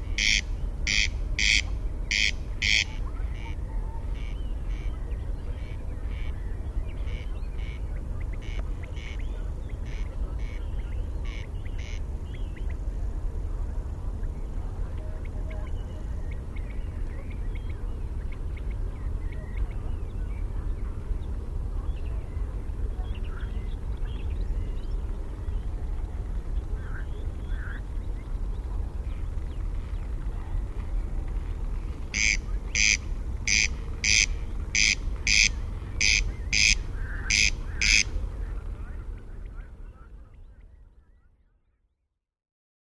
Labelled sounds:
Corn Crake (Crex crex)
- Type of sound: song